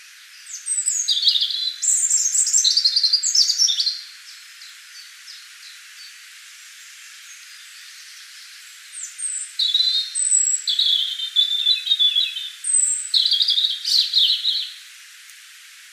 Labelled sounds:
European Robin (Erithacus rubecula)
- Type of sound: song